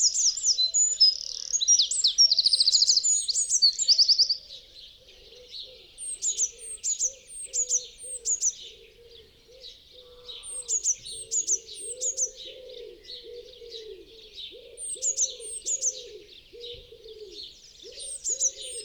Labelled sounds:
Eurasian Wren (Troglodytes troglodytes)
- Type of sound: song